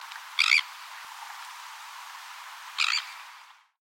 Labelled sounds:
Sandwich Tern (Thalasseus sandvicensis)
- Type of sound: flight call
- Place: Yverdon-les-Bains, Vaud, Switzerland
- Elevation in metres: 440
- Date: 2017-07-23 14:45